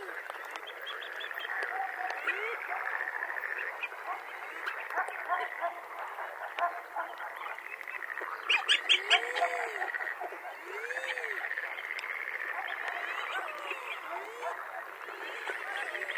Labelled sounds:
Common Pochard (Aythya ferina)